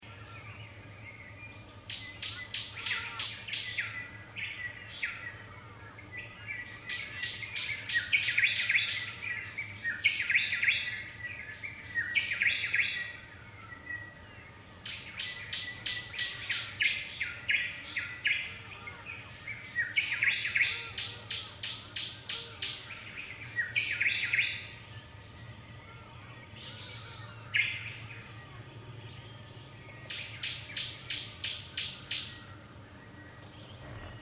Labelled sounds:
Common Square-tailed Drongo (Dicrurus ludwigii)
- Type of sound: call
- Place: Kurisa Moya, Tzaneen, Limpopo, South Africa
- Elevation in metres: 1500
- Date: 2019-01-16 06:00